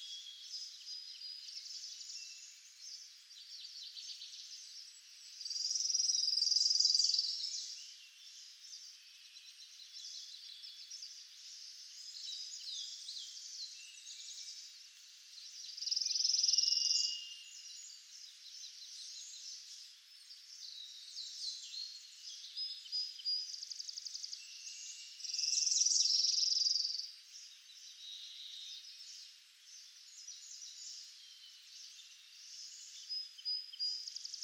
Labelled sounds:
Orange-crowned Warbler (Leiothlypis celata)
- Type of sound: song